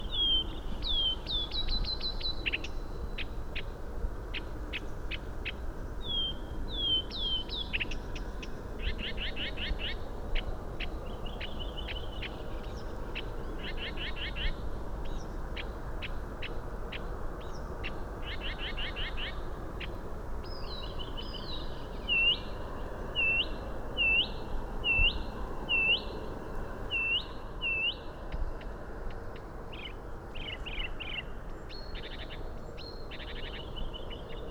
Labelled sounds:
Blyth's Reed Warbler (Acrocephalus dumetorum)
- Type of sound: song
- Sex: male
- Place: Øvre Haug, Norway
- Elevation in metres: 110
- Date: 2020-06-17 00:43